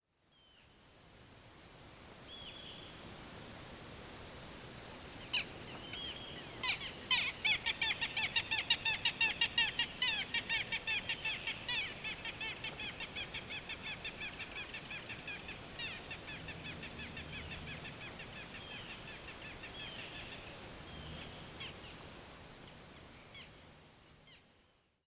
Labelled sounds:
Little Gull (Hydrocoloeus minutus)
- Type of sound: call, flight call
- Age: adult
- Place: Robertsfors Ö, Robertsfors Municipality, Västerbottens län, Sweden
- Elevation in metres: 0
- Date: 2021-07-04 22:30
- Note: Passive recording with Audiomoth 1.0